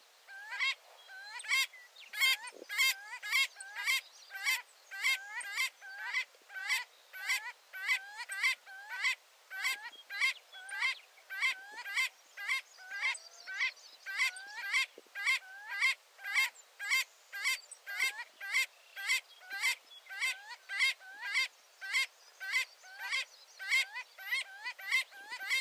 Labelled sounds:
Marbled Godwit (Limosa fedoa)
- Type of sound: call